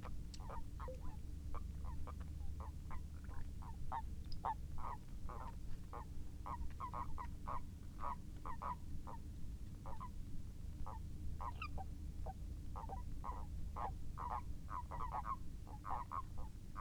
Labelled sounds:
Common Toad (Bufo bufo)
- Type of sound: advertisement call